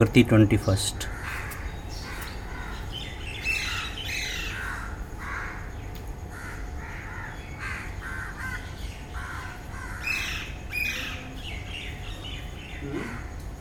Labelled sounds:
Alexandrine Parakeet (Psittacula eupatria)
- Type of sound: call
- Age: adult
- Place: Delhi, Shahdara, Delhi, India
- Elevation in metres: 200
- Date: 2021-07-20 07:00
- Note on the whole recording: Pair on top of tree . One calling